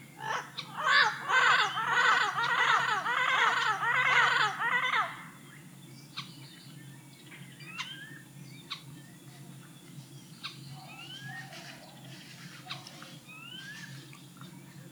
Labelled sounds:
Yellow-headed Amazon (Amazona oratrix)